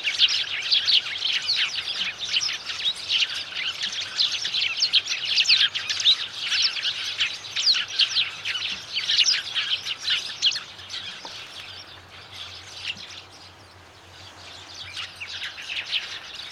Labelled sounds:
Eurasian Tree Sparrow (Passer montanus)
- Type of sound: call